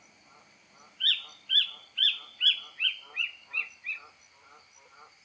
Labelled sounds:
Yellow-spotted Honeyeater (Meliphaga notata)
- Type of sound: call
- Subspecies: mixta
- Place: Black Mountain Road, Kuranda, Australia
- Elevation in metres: 340
- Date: 2019-12-26 17:57
- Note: descending call